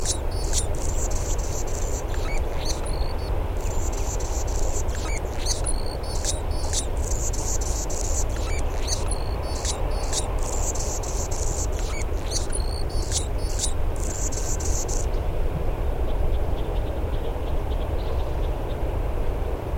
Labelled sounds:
Anna's Hummingbird (Calypte anna)
- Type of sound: song
- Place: Chaney Trail/2N50 intersection, Angeles National Forest, Los Angeles County, California, United States
- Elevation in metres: 650
- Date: 2014-03-01 07:17
- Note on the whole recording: Adult male Anna's hummingbird. Habitat: chaparral. Recorded on a rainy day during a break in the storm. Noise from a creek nearby in Millard Canyon is audible. Equipment: Olympus LS-10S with a Telinga 22 inch paraboloid and a Sennheiser ME62 microphone. Modifications to the file: cropped at both ends